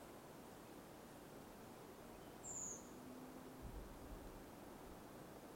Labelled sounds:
Redwing (Turdus iliacus)
- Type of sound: call, flight call, nocturnal flight call
- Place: Filey, North Yorkshire, England, United Kingdom
- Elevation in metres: 40
- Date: 2021-04-08 23:05